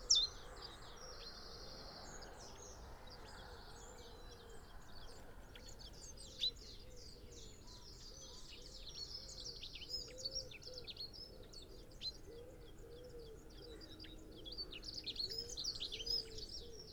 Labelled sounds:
Common Chiffchaff (Phylloscopus collybita)
- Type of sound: song